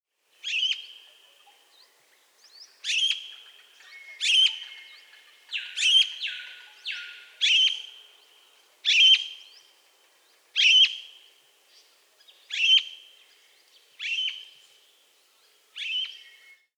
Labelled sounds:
Large Cuckooshrike (Coracina macei)
- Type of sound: flight call
- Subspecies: siamensis
- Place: Tambon Ban Luang, Amphoe Chom Thong, Chang Wat Chiang Mai, Thailand
- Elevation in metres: 600
- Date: 2016-03-01 07:30